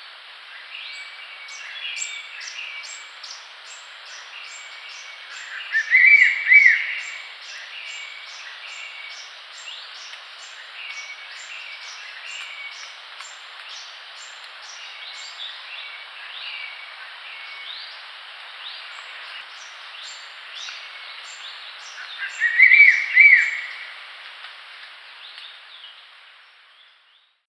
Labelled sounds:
Crested Serpent Eagle (Spilornis cheela)
- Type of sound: call